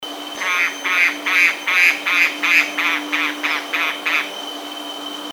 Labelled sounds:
Black-and-red Broadbill (Cymbirhynchus macrorhynchos)
- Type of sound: song
- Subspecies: malaccensis
- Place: Sungai Tahan, Taman Negara National Park, Pahang, Malaysia
- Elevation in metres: 100
- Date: 2014-03-22 14:55